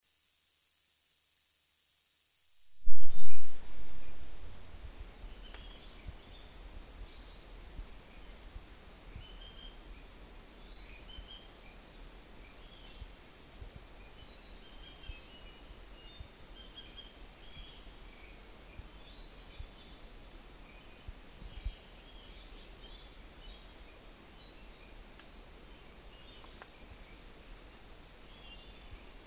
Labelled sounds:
Orange-breasted Fruiteater (Pipreola jucunda)
- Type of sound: call
- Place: NP Tatama, Pueblo Rico. Risaralda department., Colombia
- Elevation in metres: 1870
- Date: 2010-04-11 9:15